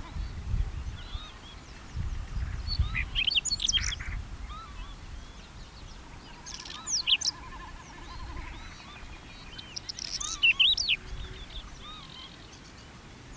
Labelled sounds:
Whinchat (Saxicola rubetra)
- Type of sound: song